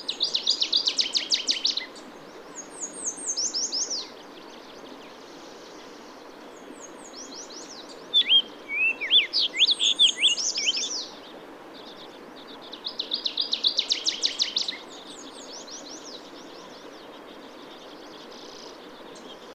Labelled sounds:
Red Fox Sparrow (Passerella iliaca)
- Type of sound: song